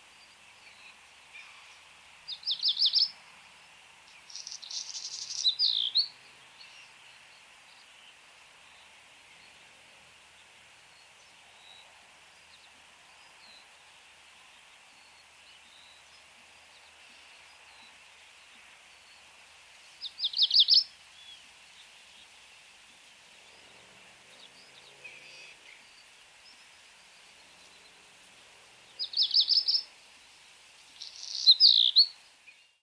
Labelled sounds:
Black Redstart (Phoenicurus ochruros)
- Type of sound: song